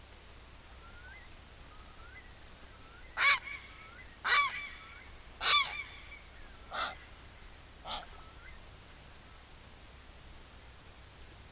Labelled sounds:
Grey Heron (Ardea cinerea)
- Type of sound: nocturnal flight call
- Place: Derrynafinnia, County Cork, Ireland
- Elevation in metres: 0
- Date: 2021-06-29 00:00